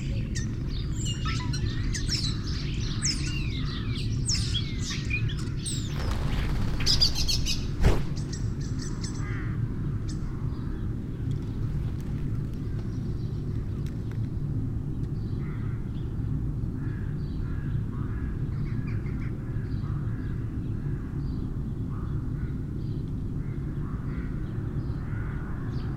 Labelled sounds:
Common Starling (Sturnus vulgaris)